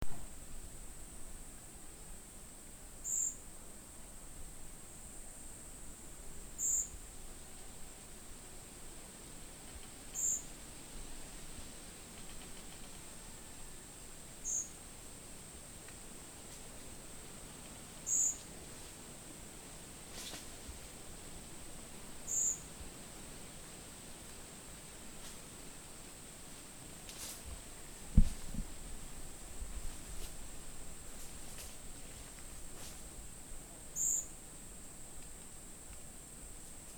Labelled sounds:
Sumba Flycatcher (Ficedula harterti)
- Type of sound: call
- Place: Newa Sumba Resort, Tambolaka, Sumba, Indonesia
- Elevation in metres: 20
- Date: 2011-11-28 10:00
- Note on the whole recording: insect-like tszz